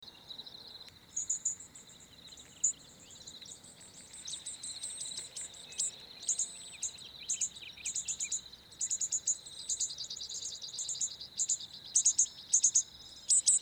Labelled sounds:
Worthen's Sparrow (Spizella wortheni)
- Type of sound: dawn song
- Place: San Rafael, Nuevo León, Mexico
- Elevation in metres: 1900
- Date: 2016-06-09 06:23